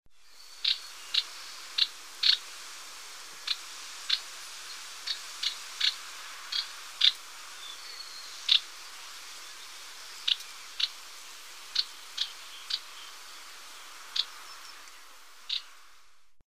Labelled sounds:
Azara's Spinetail (Synallaxis azarae)
- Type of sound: call
- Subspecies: media
- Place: Pichincha: upper Chiriboga road, Ecuador
- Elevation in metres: 2900